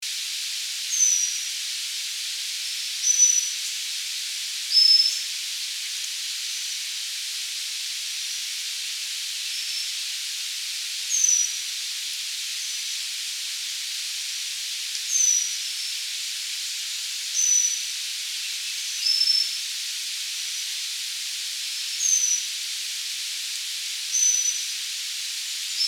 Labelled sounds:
Pygmy Cupwing (Pnoepyga pusilla)
- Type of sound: song
- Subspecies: rufa
- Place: Gunung Halimun National Park, Java, Indonesia
- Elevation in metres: 1000
- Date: 2012-11-04
- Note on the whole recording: Two different birds singing on this cut